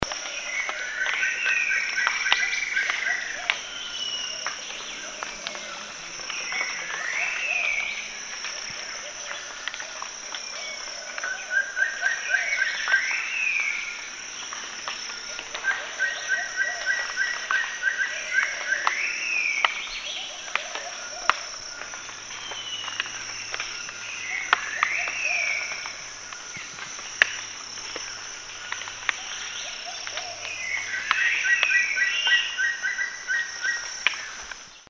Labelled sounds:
Wing-barred Piprites (Piprites chloris)
- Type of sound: song
- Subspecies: chlorion
- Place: Manaus. INPA tower on ZF-2, Brazil
- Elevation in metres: 110
- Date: 2001-07-18 07:24